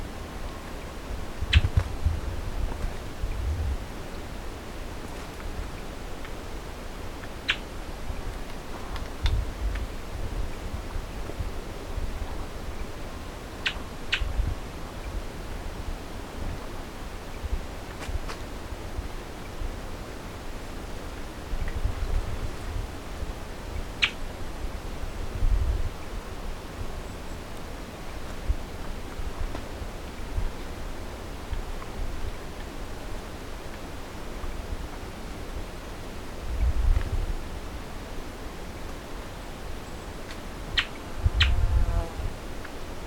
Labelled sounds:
Ruddy Tody-Flycatcher (Poecilotriccus russatus)
- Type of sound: call
- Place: Acampamento base do Monte Roraima, Venezuela
- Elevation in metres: 1900
- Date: 2017-02-04 07:00